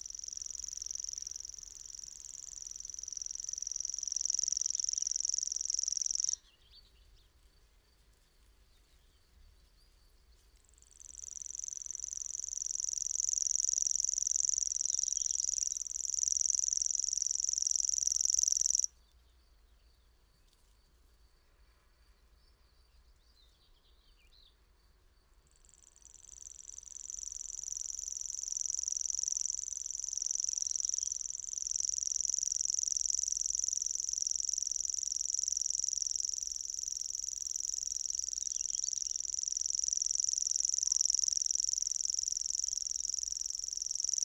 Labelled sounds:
Common Grasshopper Warbler (Locustella naevia)
- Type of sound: song